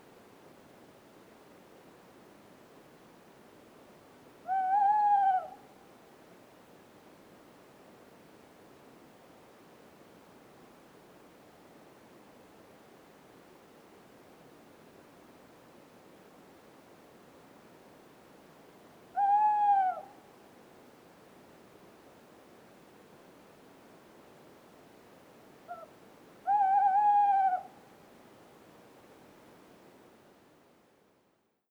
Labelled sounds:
Tawny Owl (Strix aluco)
- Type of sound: song